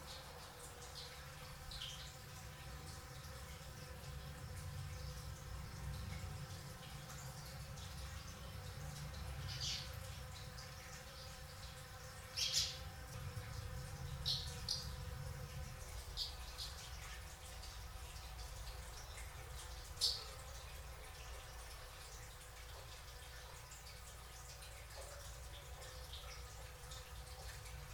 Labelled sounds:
Eurasian Crag Martin (Ptyonoprogne rupestris)